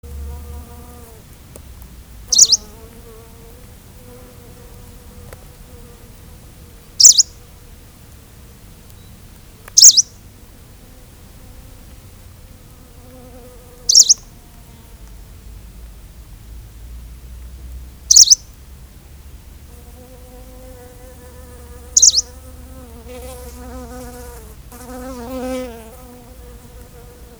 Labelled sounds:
Green Warbler (Phylloscopus nitidus)
- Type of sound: call
- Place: Abchasia, Pizunda, Georgia
- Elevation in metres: 80
- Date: 2014-08-23 08:30